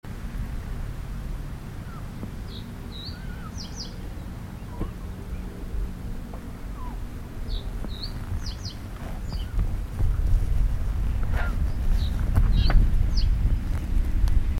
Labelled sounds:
Common Reed Bunting (Emberiza schoeniclus)
- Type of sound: song
- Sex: male
- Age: adult
- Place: Biberach (near Bad Buchau), Tübingen, Baden-Württemberg, Germany
- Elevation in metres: 600
- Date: 2021-07-11 13:39
- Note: habitat reed recording device: Sony PCM A10 no filtering